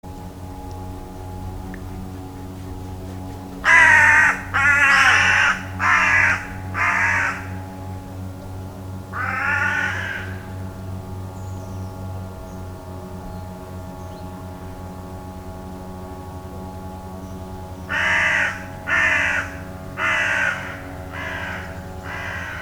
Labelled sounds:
Hooded Crow (Corvus cornix)
- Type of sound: alarm call
- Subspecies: cornix
- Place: Kilemarskiy Rayon, Mari El Republic, Russian Federation
- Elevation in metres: 60
- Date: 2019-09-07 05:00